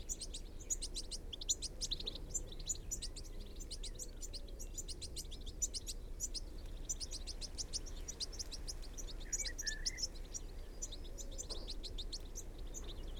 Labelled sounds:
European Goldfinch (Carduelis carduelis)